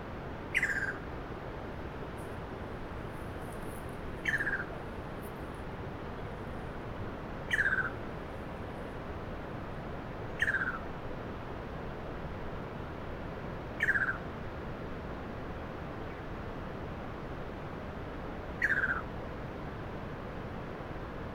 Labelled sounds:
Rwenzori Turaco (Gallirex johnstoni)
- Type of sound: call